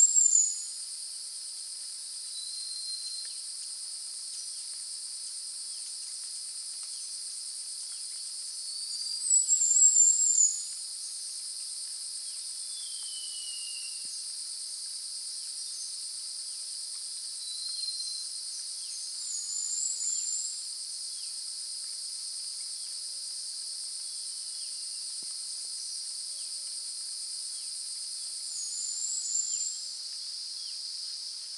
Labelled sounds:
Sunda Warbler (Phylloscopus grammiceps)
- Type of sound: song